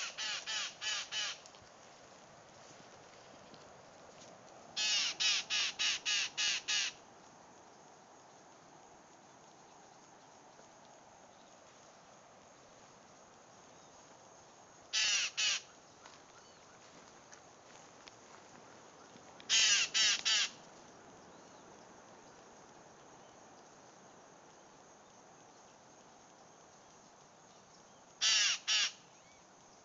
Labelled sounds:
Purplish-backed Jay (Cyanocorax beecheii)